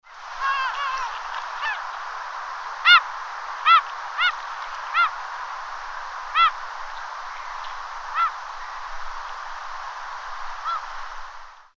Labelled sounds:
Olrog's Gull (Larus atlanticus)
- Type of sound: song
- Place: Albufera Mar Chiquita, Buenos Aires, Argentina
- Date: 2005-07-17